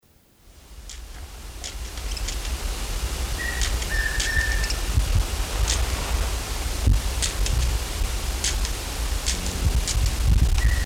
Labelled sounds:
Purple-backed Thornbill (Ramphomicron microrhynchum)
- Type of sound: call
- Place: Finca Indostan, sobre Vereda La Cascada, Anzoategui, Tolima, Colombia
- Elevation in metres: 3500
- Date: 1999-08-12 07:00